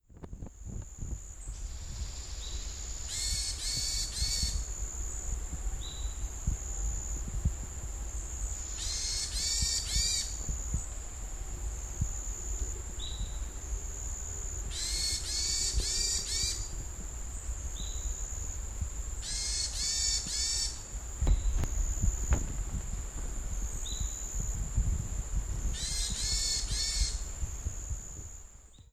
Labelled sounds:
Varied Tit (Sittiparus varius)
- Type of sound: call
- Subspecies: amamii
- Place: Kinsakubaru, Amami-Oshima, Kagoshima Prefecture, Japan
- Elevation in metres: 320
- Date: 2014-08-29 09:30